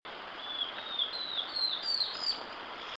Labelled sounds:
Speckled Antshrike (Xenornis setifrons)
- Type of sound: song
- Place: Cerro Azul (Birder's View), Panama
- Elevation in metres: 1000
- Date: 2010-03-29 10:00